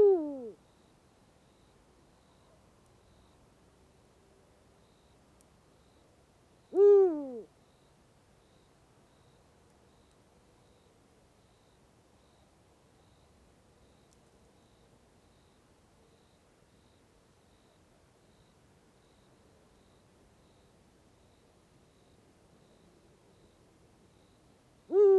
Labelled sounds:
Eurasian Eagle-Owl (Bubo bubo)
- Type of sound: song